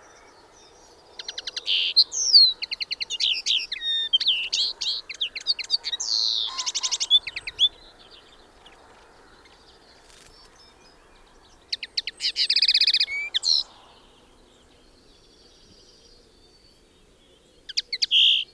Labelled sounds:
Common Linnet (Linaria cannabina)
- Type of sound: song